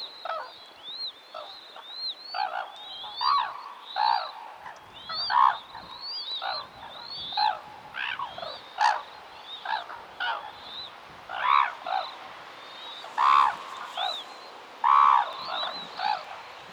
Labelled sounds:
Red-crowned Crane (Grus japonensis)